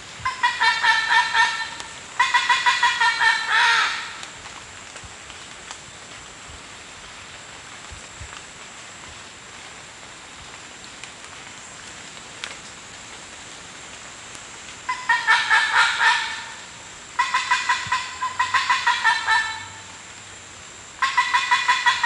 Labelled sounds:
Red-throated Caracara (Ibycter americanus)
- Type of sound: call